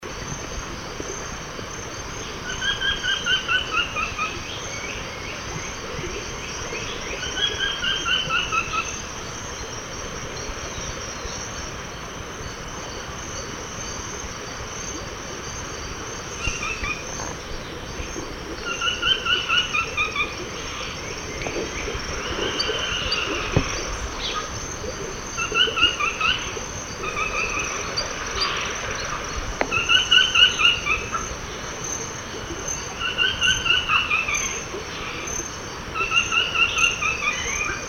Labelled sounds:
Buff-throated Foliage-gleaner (Automolus ochrolaemus)
- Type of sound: song
- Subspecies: pallidigularis
- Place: Guayas: Río California, Ecuador
- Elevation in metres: 100
- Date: 1992-07-13